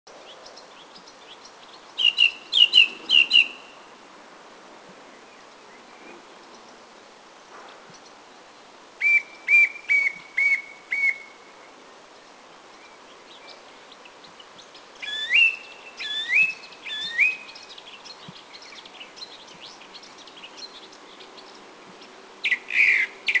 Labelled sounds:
Song Thrush (Turdus philomelos)
- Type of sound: song
- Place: Viersel, Antwerp, Flanders, Belgium
- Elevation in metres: 10
- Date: 2010-05-15 08:00